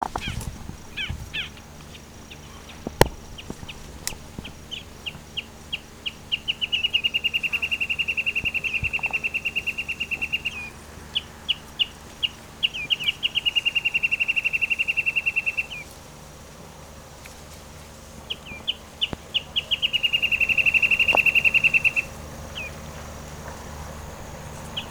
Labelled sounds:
Reed Parrotbill (Calamornis heudei)
- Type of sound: song
- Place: “ Near Cixi” Hangzhou Bay Wetlands Centre, China
- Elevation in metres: 3
- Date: 2011-10-05 09:00